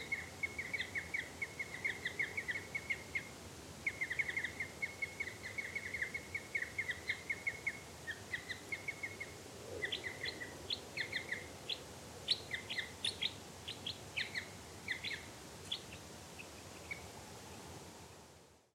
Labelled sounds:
Red Crossbill (Loxia curvirostra)
- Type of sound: excitement call